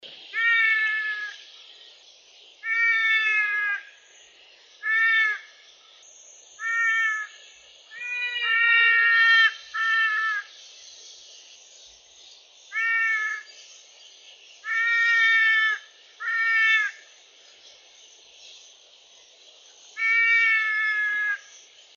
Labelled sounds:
Trumpeter Hornbill (Bycanistes bucinator)
- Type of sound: call
- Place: South Luangwa National Park Lodge, Zambia
- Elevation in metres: 510
- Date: 2005-11-15 08:30